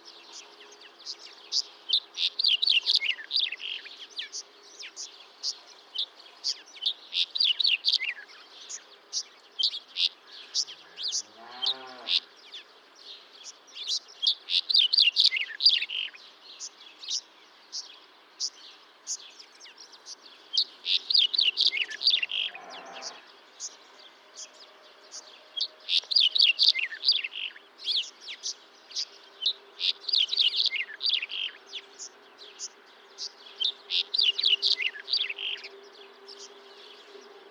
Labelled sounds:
Black-headed Bunting (Emberiza melanocephala)
- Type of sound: song